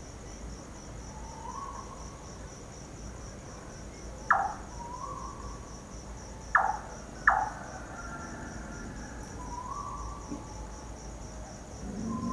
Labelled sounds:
Large-tailed Nightjar (Caprimulgus macrurus)
- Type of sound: song